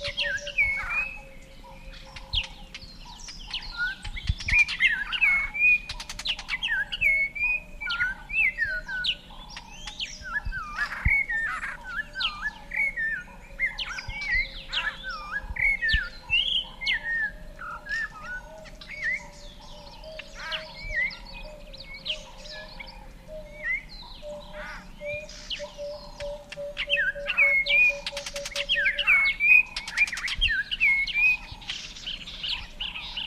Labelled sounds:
Collared Palm Thrush (Cichladusa arquata)
- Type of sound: song